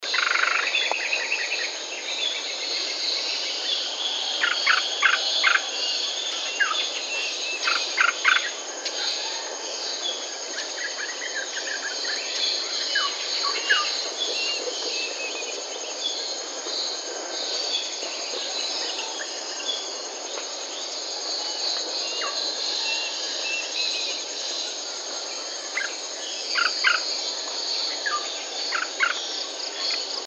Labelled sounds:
Asian Red-eyed Bulbul (Pycnonotus brunneus)
- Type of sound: call
- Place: Sepilok Forest Edge Resort, Sepilok, Sabah, Borneo, Malaysia
- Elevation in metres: 20
- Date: 2014-04-04 06:31